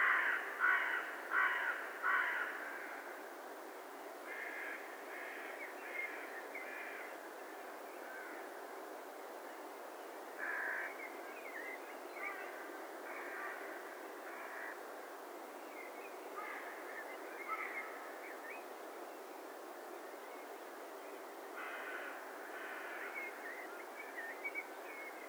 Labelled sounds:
Carrion Crow (Corvus corone)
- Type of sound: call